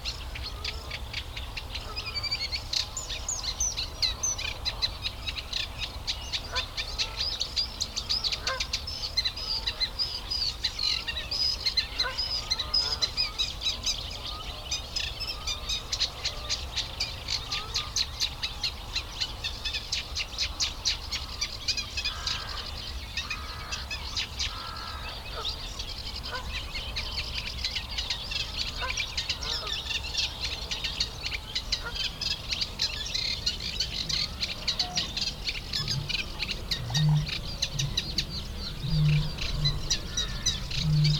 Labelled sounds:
Eurasian Reed Warbler (Acrocephalus scirpaceus)
- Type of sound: song